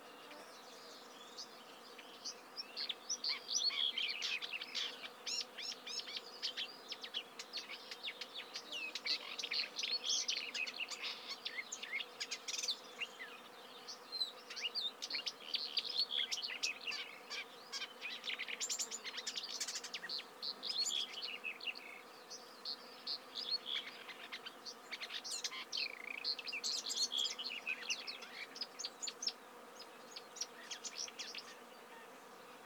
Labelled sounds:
Marsh Warbler (Acrocephalus palustris)
- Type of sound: song
- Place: Bessaparski Hills, Pazardzhik, Bulgaria
- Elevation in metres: 370
- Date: 2022-05-14 10:05